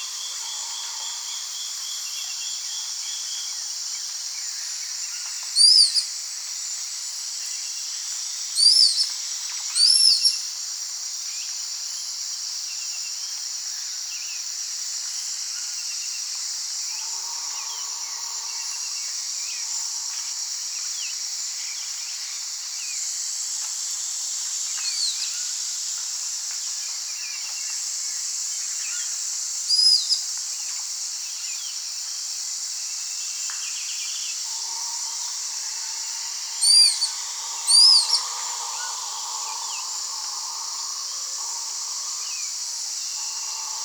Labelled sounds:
Double-toothed Kite (Harpagus bidentatus)
- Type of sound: song